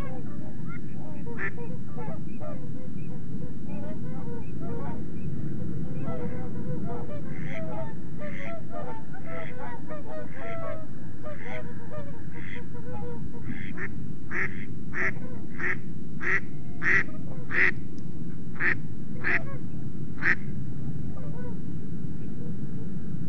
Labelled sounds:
Mallard (Anas platyrhynchos)
- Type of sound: call